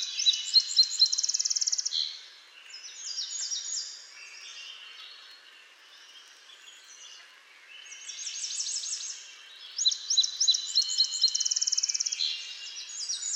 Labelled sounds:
Song Sparrow (Melospiza melodia)
- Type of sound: song